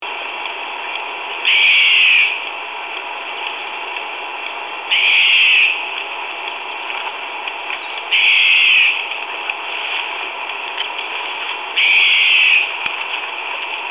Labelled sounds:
Collared Treepie (Dendrocitta frontalis)
- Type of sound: call
- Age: adult
- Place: Sumprabum (near Magawng), Putao, Kachin, Myanmar
- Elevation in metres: 280
- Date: 2009-04-18 08:30